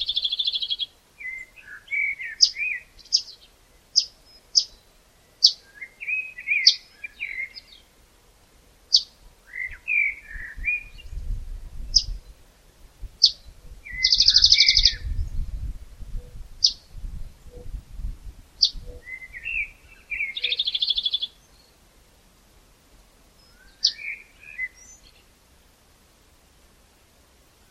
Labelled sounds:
Eastern Bonelli's Warbler (Phylloscopus orientalis)